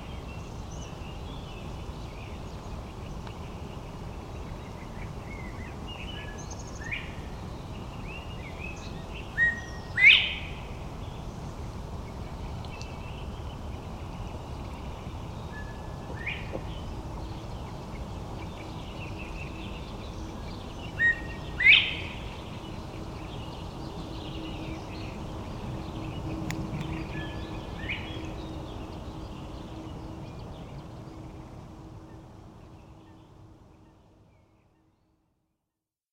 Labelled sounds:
Northern Bobwhite (Colinus virginianus)
- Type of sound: song